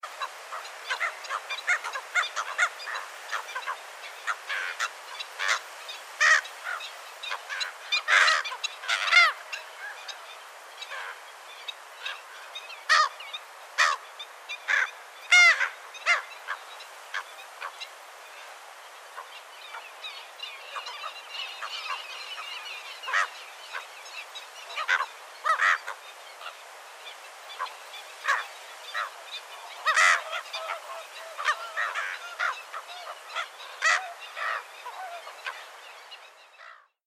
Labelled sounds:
Slender-billed Gull (Chroicocephalus genei)
- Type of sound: call
- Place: Cagliari, Provincia di Cagliari, Sardegna, Italy
- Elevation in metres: 0
- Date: 2017-05-08 08:30